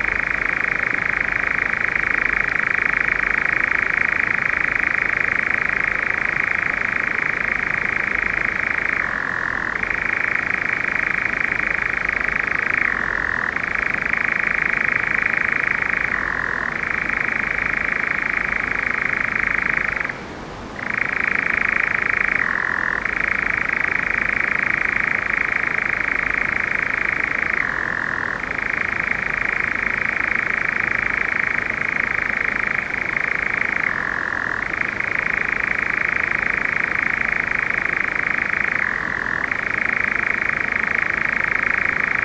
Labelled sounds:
European Nightjar (Caprimulgus europaeus)
- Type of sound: song